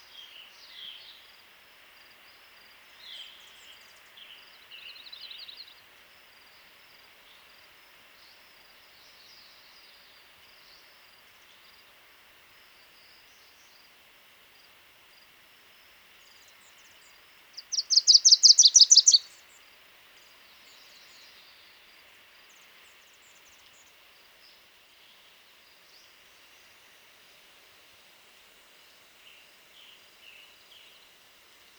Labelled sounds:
Wilson's Warbler (Cardellina pusilla)
- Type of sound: song